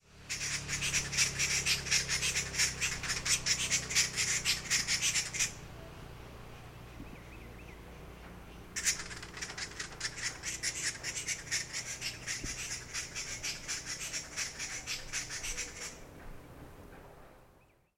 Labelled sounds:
Band-backed Wren (Campylorhynchus zonatus)
- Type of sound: call
- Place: Antigua Guatemala - road above Cerro de la Cruz, Guatemala
- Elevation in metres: 1700
- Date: 2018-07-18 08:00
- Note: Several birds calling after chasing each other through roadside trees